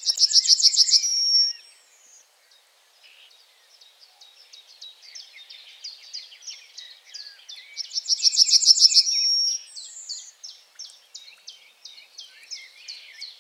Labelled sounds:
Yellowhammer (Emberiza citrinella)